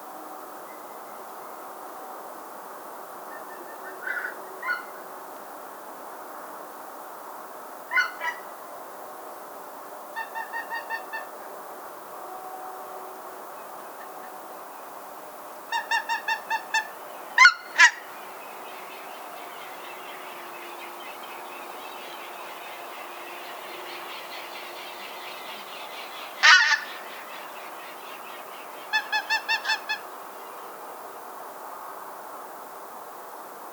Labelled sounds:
Greater White-fronted Goose (Anser albifrons)
- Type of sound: aberrant, call, nocturnal flight call
- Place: Ida Gerhard, Netherlands
- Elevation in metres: 10
- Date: 2019-11-23 23:28
- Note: Could be mistaken for Moorhen (Gallinula chloropus)